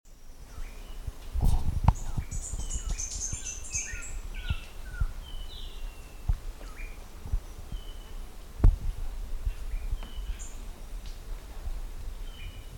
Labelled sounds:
Collared Trogon (Trogon collaris)
- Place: PNN Alto Guanentá, Reserva Cachalú, Colombia
- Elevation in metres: 1980
- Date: 2001-06-22